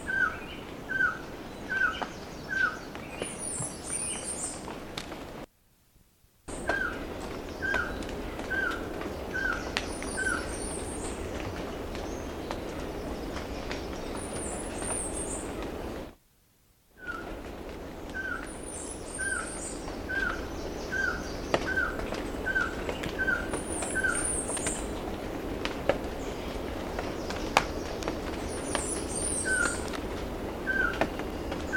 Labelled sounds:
Masked Trogon (Trogon personatus)